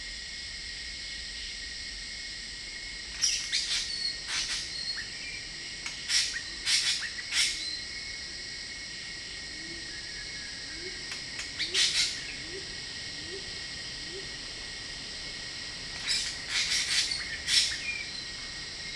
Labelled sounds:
Tooth-billed Bowerbird (Scenopoeetes dentirostris)